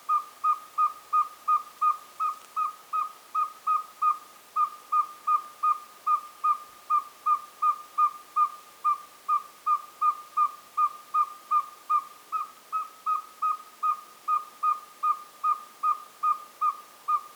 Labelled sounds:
Northern Saw-whet Owl (Aegolius acadicus)
- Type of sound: song
- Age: adult
- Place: Long Canyon Trail - Flagstaff Mountain, Boulder Cty, Colorado, United States
- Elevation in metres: 2300
- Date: 2020-06-05 21:15
- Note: One of four Northern Saw-whet Owls along Flagstaff Road, fairly near the summit